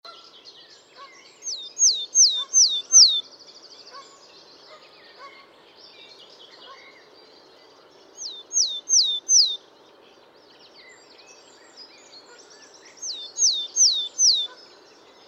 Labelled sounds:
Willow Tit (Poecile montanus)
- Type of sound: song
- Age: adult
- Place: De Zegge (near Geel), Antwerpen, Vlaanderen, Belgium
- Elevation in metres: 10
- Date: 2020-05-07 07:45